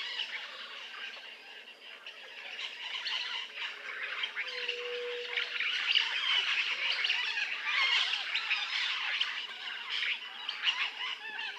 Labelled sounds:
White-fronted Amazon (Amazona albifrons)
- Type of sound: call